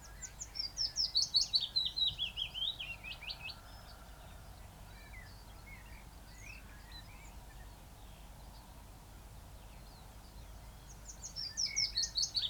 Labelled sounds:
Willow Warbler (Phylloscopus trochilus)
- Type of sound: song